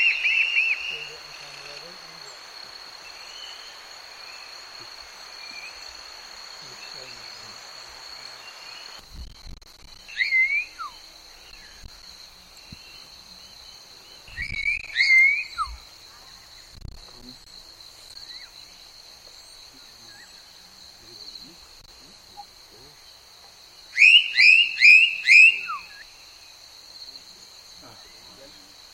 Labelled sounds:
Piping Crow (Corvus typicus)